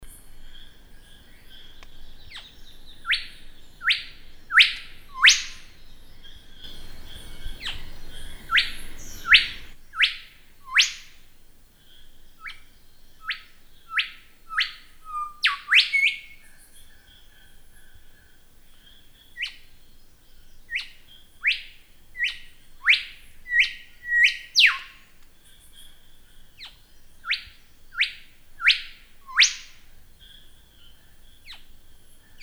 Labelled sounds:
Oriole Whistler (Pachycephala orioloides)
- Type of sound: song
- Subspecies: cinnamomea
- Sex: male
- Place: Chupukama Ridge Guadalcanal 1320m, Solomon Islands
- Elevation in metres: 1320
- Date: 2015-09-15 06:21